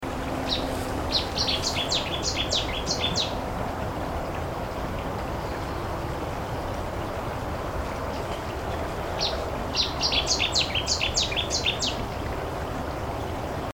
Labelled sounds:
Cetti's Warbler (Cettia cetti)
- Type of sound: song
- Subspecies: cetti
- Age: adult
- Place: Great Britain (near Willington), Derbyshire, England, United Kingdom
- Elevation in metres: 40
- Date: 2020-09-22 10:30